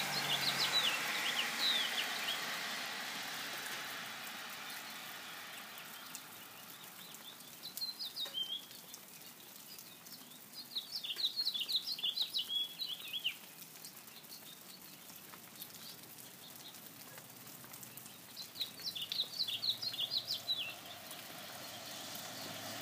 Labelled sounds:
House Finch (Haemorhous mexicanus)